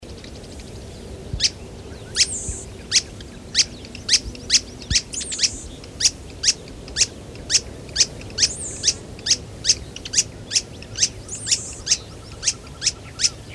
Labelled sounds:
Necklaced Spinetail (Synallaxis stictothorax)
- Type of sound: call
- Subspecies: stictothorax
- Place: Guayas: 3 km E Pacoa Beach, Ecuador
- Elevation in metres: 10
- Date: 2003-02-16 06:40